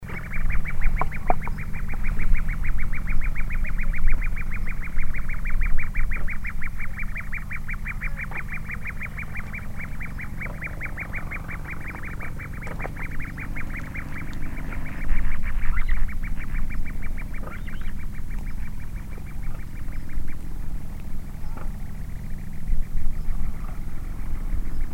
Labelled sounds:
Slender-tailed Nightjar (Caprimulgus clarus)
- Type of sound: song
- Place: Bilen Lodge, Ethiopia
- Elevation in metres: 800
- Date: 2011-11-03 18:10